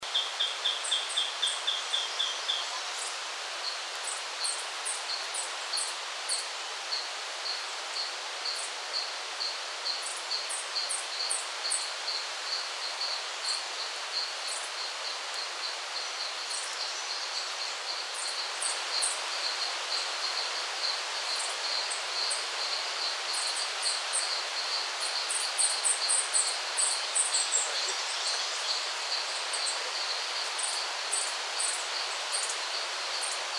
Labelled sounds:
Spectacled Tetraka (Xanthomixis zosterops)
- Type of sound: call, song
- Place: Madagascar Ranomafana trail, Ranomafana NP, Fianarantsoa Prov., Madagascar
- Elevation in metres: 900
- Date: 2008-11-17 08:15